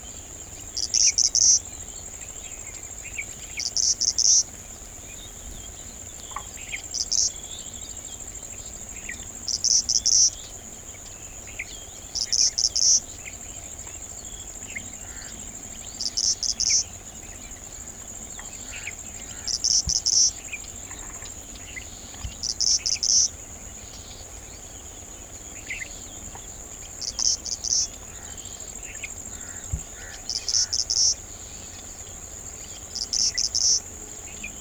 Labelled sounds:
West Himalayan Bush Warbler (Locustella kashmirensis)
- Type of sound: song
- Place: North 24 Parganas (near Sahapur), Presidency Division, West Bengal, India
- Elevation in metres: 0
- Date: 2023-03-02 16:00